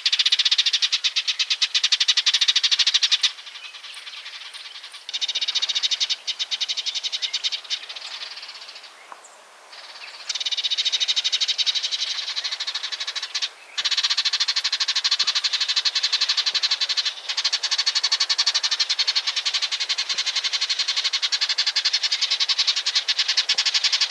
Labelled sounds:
Melodious Warbler (Hippolais polyglotta)
- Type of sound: alarm call